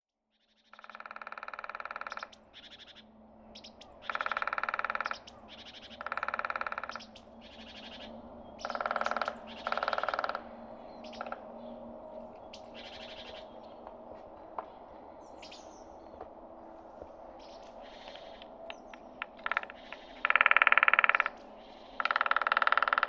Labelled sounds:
Lesser Spotted Woodpecker (Dryobates minor)
- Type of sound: drumming, song
- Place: Överboda, Brännan, Västerbottens län, Sweden
- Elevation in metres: 110
- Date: 2023-04-03 08:30